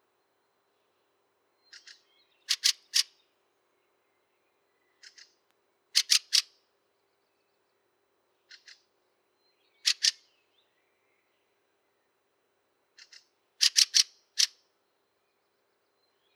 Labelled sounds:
Fieldfare (Turdus pilaris)
- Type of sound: call